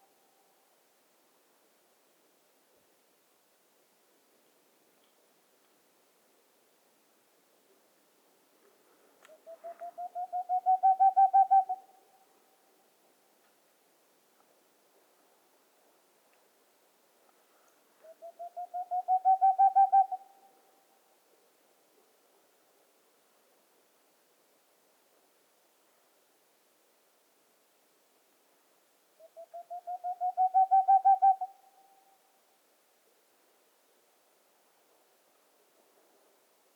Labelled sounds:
Boreal Owl (Aegolius funereus)
- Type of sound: song